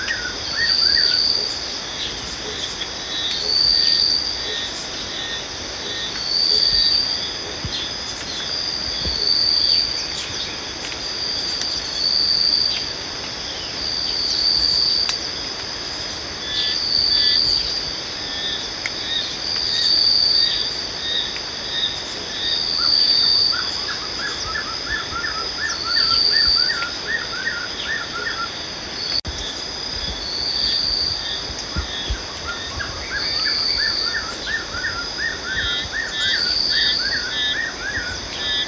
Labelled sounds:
Lyre-tailed Nightjar (Uropsalis lyra)
- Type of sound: song